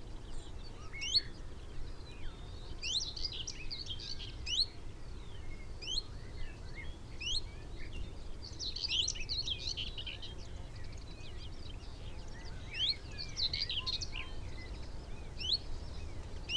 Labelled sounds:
Common Chiffchaff (Phylloscopus collybita)
- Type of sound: call